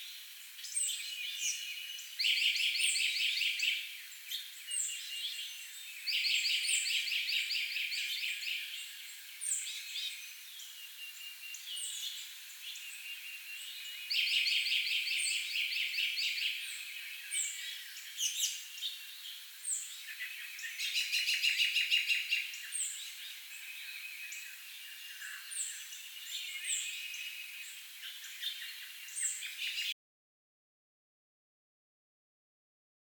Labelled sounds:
American Robin (Turdus migratorius)
- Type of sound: song